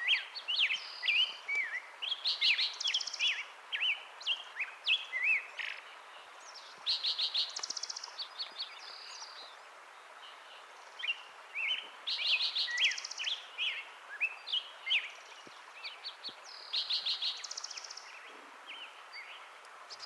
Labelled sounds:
Spotted Towhee (Pipilo maculatus)
- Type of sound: song